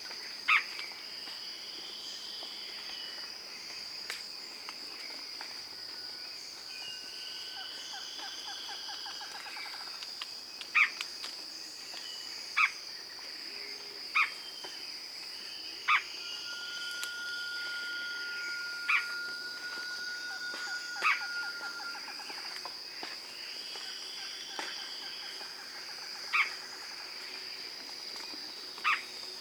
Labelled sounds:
Rusty-winged Antwren (Herpsilochmus frater)